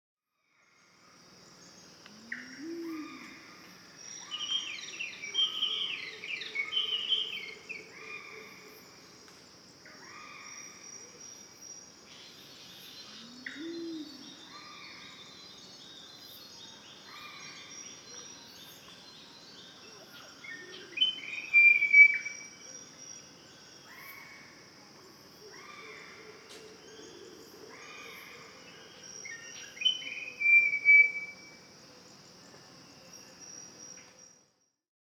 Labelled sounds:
Northern Fantail (Rhipidura rufiventris)
- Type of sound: call, song
- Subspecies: gularis
- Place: near Marandan Weser, Batanta, Indonesia
- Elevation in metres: 30
- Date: 2019-08-26 08:00